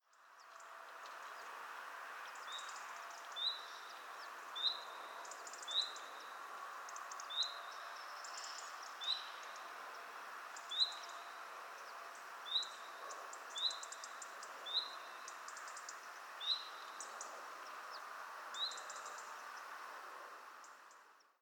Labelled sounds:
Common Redstart (Phoenicurus phoenicurus)
- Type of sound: nocturnal flight call
- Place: Tarnos, Landes, Nouvelle-Aquitaine, France
- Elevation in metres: 40
- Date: 2020-09-04 07:00
- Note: Filters used : high pass filter : 2000 kHz - 12 dB, fade in, fade out